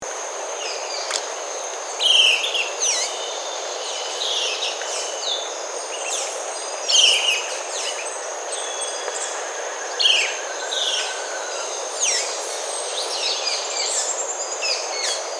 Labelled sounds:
Spotted Woodcreeper (Xiphorhynchus erythropygius)
- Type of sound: call
- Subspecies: aequatorialis
- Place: Rio Silanche, Pedro Vicente Maldonado, Pichincha, Ecuador
- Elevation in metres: 400
- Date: 2008-01-14 12:00